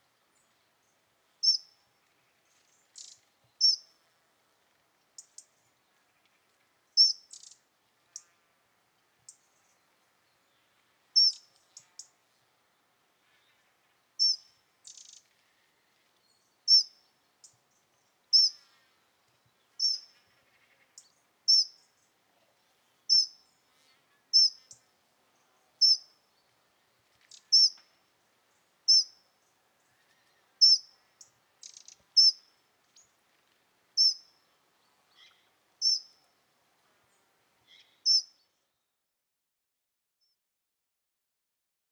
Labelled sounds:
Dunnock (Prunella modularis)
- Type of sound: call
- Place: Arrondissement de Montbard (near Chassey), Côte-d'Or, Bourgogne-Franche-Comté, France
- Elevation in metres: 320
- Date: 2022-10-10 13:00
- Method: in the hand